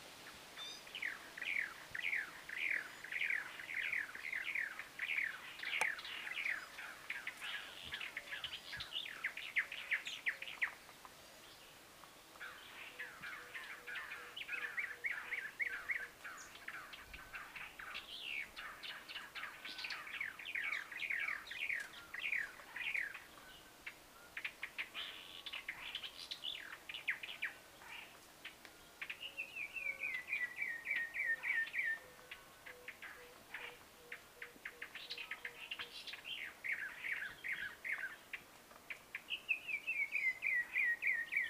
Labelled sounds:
Black-crowned Tchagra (Tchagra senegalus)
- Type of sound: call
- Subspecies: senegalus
- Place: Dalaba - Mont Tinka, Guinea
- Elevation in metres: 1200
- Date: 2022-11-26 09:30
- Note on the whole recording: Three birds interacting